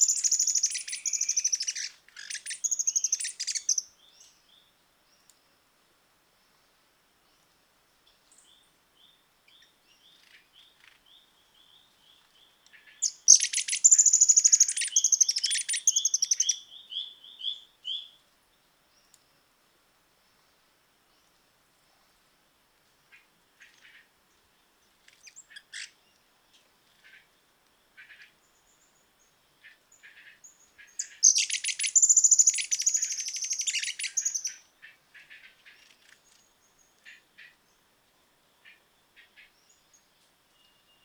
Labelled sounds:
Roraiman Flycatcher (Myiophobus roraimae)